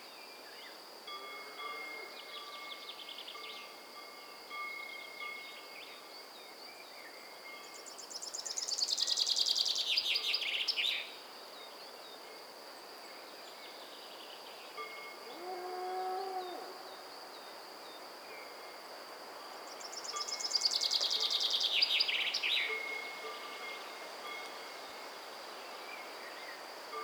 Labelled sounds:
Common Chaffinch (Fringilla coelebs)
- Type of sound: song